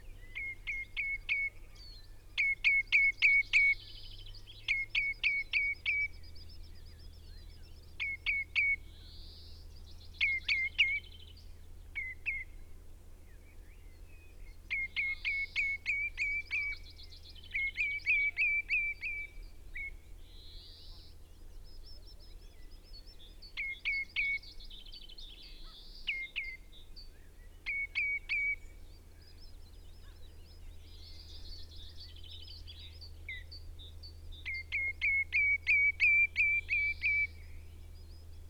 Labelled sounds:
Common Redshank (Tringa totanus)
- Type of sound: call
- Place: Dervaig, Argyll and Bute, Scotland, United Kingdom
- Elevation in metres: 0
- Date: 2011-05-02 07:02